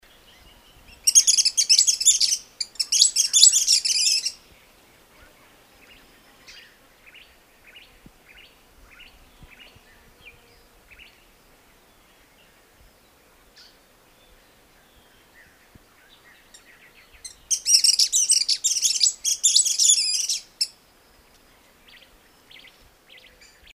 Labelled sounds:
Baird's Flycatcher (Myiodynastes bairdii)
- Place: Lambayeque: El Tocto, Peru
- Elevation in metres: 250
- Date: 2008-09-26 08:30